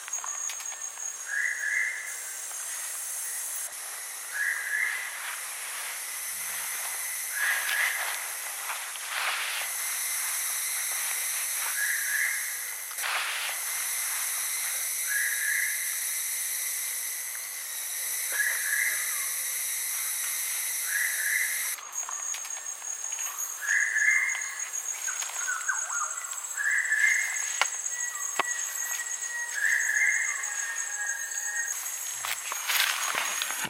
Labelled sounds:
Hooded Pitta (Pitta sordida)
- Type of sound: call
- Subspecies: novaeguineae
- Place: km 17 Kiunga-Tabubil road, Western Province, Papua New Guinea
- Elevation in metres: 70
- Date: 2019-09-06 16:00
- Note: Call from single individual on path 50 meters from road